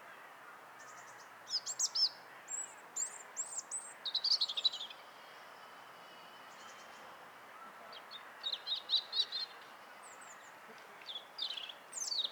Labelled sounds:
European Robin (Erithacus rubecula)
- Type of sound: song